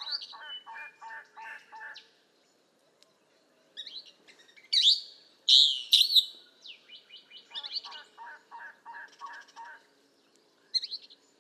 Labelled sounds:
Thick-billed Kingbird (Tyrannus crassirostris)
- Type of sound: call